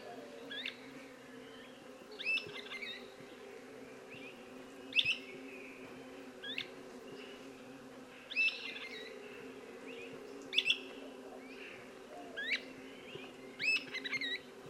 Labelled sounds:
Nutting's Flycatcher (Myiarchus nuttingi)
- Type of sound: dawn song